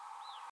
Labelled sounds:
Grey-cheeked Thrush (Catharus minimus)
- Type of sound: flight call
- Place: South Kingstown, Washington County, Rhode Island, United States
- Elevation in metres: 10
- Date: 2014-10-06 05:18